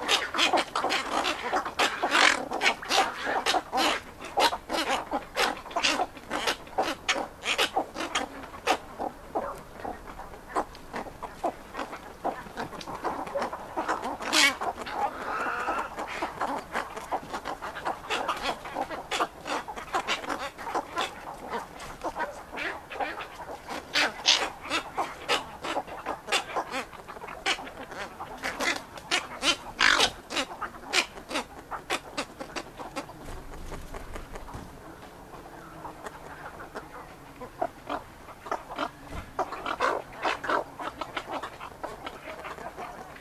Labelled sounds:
Western Cattle Egret (Bubulcus ibis)
- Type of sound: call